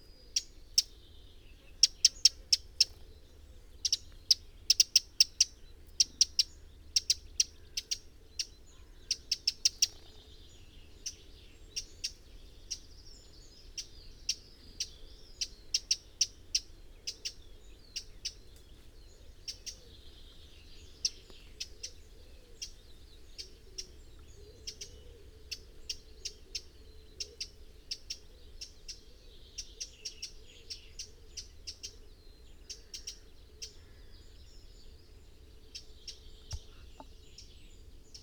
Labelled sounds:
Eurasian Wren (Troglodytes troglodytes)
- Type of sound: call